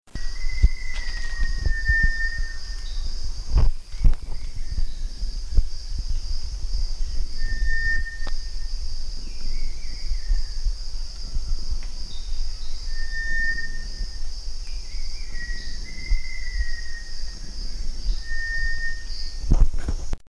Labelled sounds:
Cinereous Tinamou (Crypturellus cinereus)
- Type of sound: song
- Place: Pantiacolla Lodge, Manu, Madre de Dios, Peru
- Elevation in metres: 400
- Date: 2003-09-07 8:00